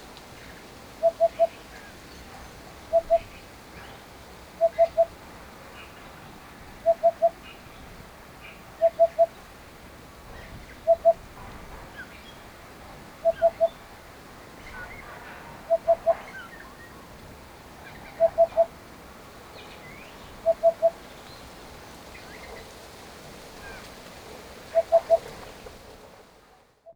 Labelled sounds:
Eurasian Hoopoe (Upupa epops)
- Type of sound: song